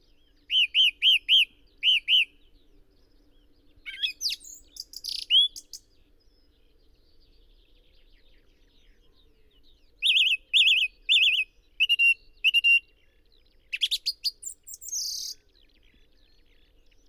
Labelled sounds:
Song Thrush (Turdus philomelos)
- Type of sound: song